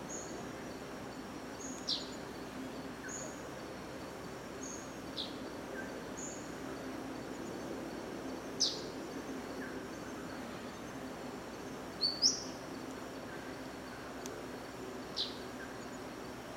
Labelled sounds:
Mistletoebird (Dicaeum hirundinaceum)
- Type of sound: call